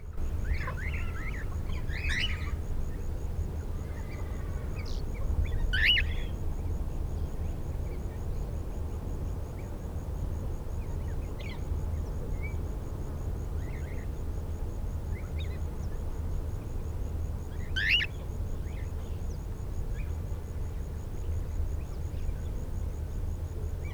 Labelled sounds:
Cockatiel (Nymphicus hollandicus)
- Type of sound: call, song
- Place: Eromanga, Quilpie Shire, Queensland, Australia
- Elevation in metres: 160
- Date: 2023-08-13 14:30
- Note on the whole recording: 2 flocks of cockatiels, 1 about 20m away and the second about 50m away